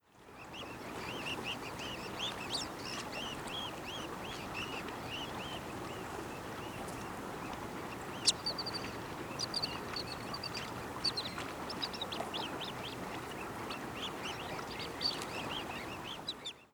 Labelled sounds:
Red Phalarope (Phalaropus fulicarius)
- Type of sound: call, flight call
- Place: La Pointe Beach (near Capbreton), Landes, Nouvelle-Aquitaine, France
- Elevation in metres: 10
- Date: 2021-01-02 11:33
- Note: A group of 19 Red Phalaropes filters used : amplification, high pass filter, fade in